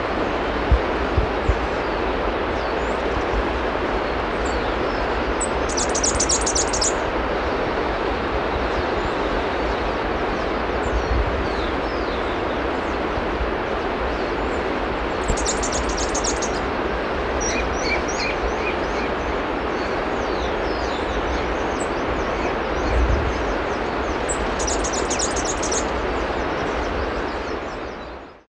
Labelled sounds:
Cinereous Conebill (Conirostrum cinereum)
- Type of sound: song